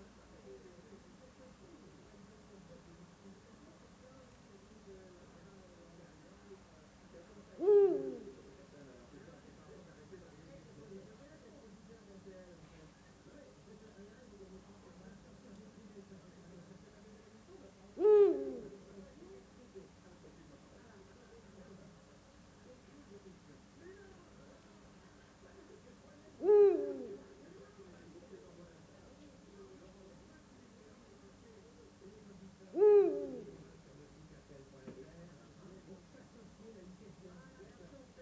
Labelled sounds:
Eurasian Eagle-Owl (Bubo bubo)
- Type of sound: song